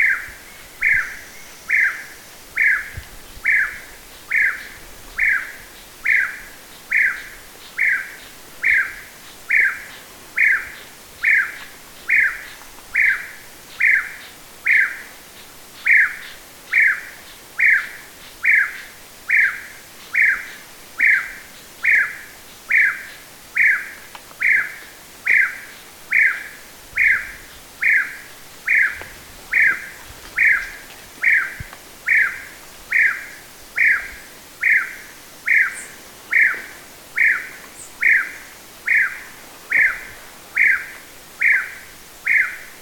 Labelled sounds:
Tawny-breasted Tinamou (Nothocercus julius)
- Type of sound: song